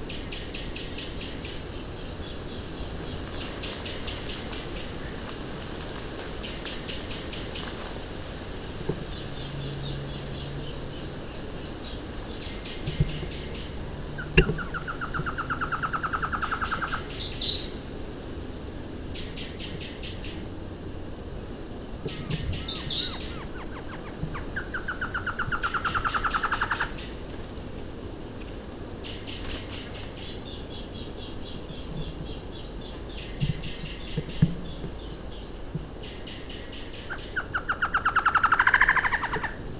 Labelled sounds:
Black-headed Trogon (Trogon melanocephalus)
- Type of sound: song